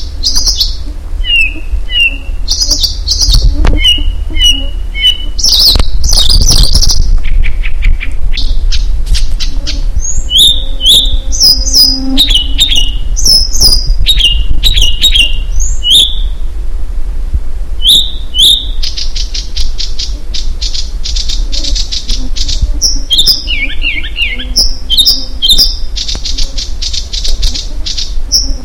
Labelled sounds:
Blyth's Reed Warbler (Acrocephalus dumetorum)
- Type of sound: song